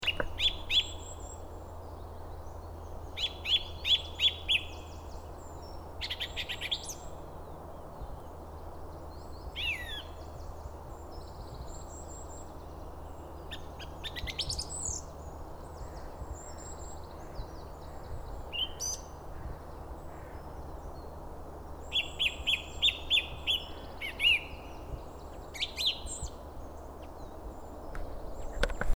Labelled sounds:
Song Thrush (Turdus philomelos)
- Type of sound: song
- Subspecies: clarkei
- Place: Great Britain (near Santon Downham), Norfolk, England, United Kingdom
- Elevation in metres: 10
- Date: 2020-02-05 07:30